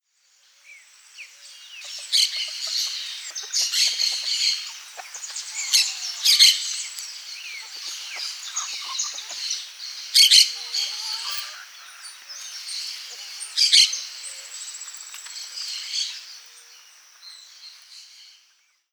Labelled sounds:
Orange-chinned Parakeet (Brotogeris jugularis)
- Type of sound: call, flight call
- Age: adult
- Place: Victoria, Caldas, Colombia
- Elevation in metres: 850
- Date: 2022-07-03 06:22